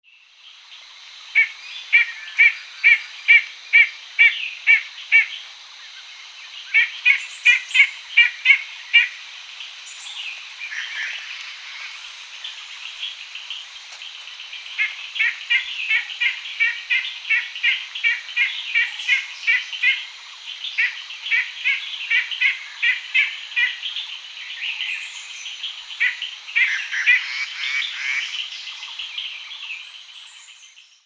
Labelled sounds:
White-throated Bulbul (Alophoixus flaveolus)
- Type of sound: song
- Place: India Kaziranga National Park, Assam, India
- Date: 2007-04-03